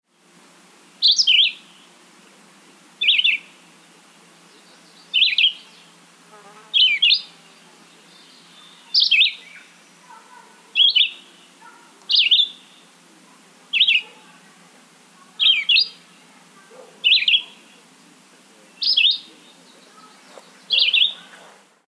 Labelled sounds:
Red-eyed Vireo (Vireo olivaceus)
- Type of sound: song
- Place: Réserve nationale de faune du lac Saint-François, Le Haut-Saint-Laurent, Québec, Canada
- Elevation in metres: 50
- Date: 2019-06-08 13:38